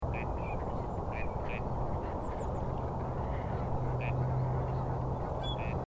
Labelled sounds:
Gadwall (Mareca strepera)
- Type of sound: call
- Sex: male
- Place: RSPB Otmoor -- Second Screen, Oxfordshire, England, United Kingdom
- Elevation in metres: 60
- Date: 2022-01-20 09:30
- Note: Series of calls from displaying males, including high whistle just before final call